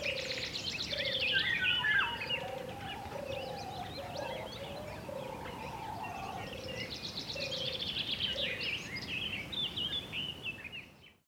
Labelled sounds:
Eurasian Golden Oriole (Oriolus oriolus)
- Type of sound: song